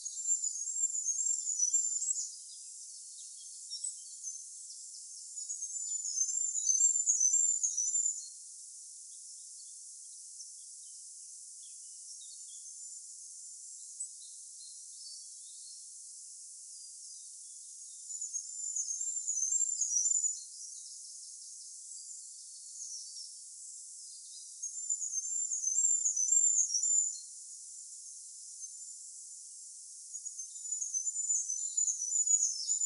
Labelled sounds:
Goldcrest (Regulus regulus)
- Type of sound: song